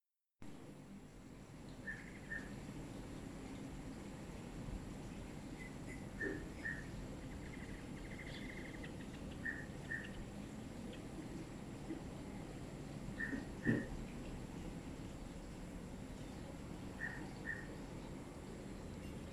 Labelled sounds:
Hooded Pitta (Pitta sordida)
- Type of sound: call
- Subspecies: mulleri
- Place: Stapok area of Batu Kawa, Bahagian Kuching, Sarawak, Malaysia
- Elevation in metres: 20
- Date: 2020-05-26 08:43